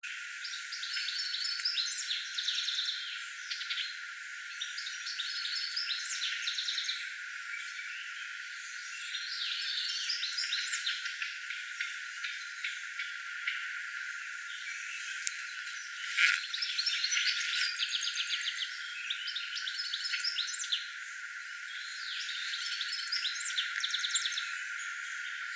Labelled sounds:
European Goldfinch (Carduelis carduelis)
- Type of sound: song
- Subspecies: volgensis
- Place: Cheboksary, gorod Cheboksary, Республика Чувашская - Чувашия, Russian Federation
- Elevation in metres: 190
- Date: 2014-06-26 14:00